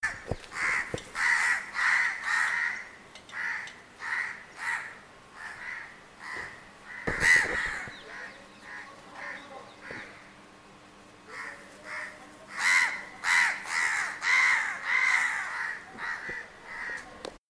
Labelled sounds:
House Crow (Corvus splendens)
- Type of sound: call
- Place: Acacias Hotel in Djibouti, Djibouti
- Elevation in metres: 0
- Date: 2018-09-07 17:00